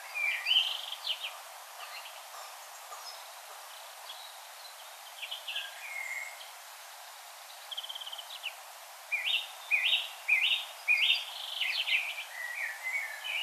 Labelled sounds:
Song Thrush (Turdus philomelos)
- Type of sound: song